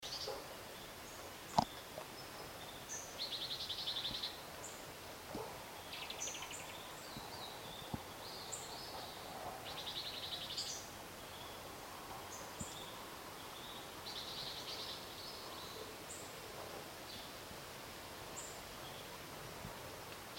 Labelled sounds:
Mangrove Vireo (Vireo pallens)
- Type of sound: song
- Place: El Congo, Chinandega, Nicaragua
- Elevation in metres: 60
- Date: 2015-10-08 10:00